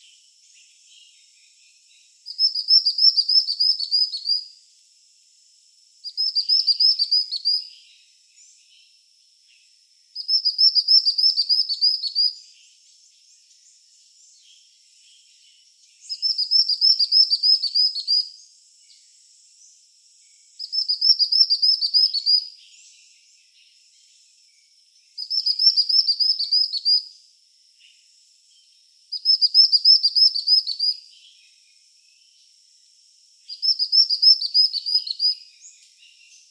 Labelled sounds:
White-bibbed Antbird (Myrmoderus loricatus)
- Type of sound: song